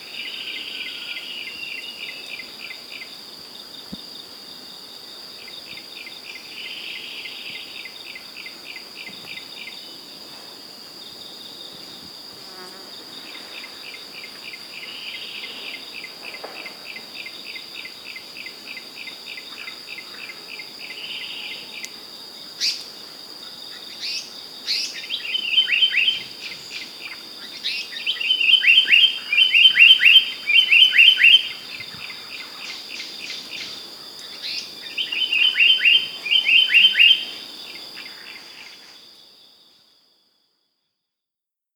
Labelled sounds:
Red-bellied Paradise Flycatcher (Terpsiphone rufiventer)
- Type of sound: song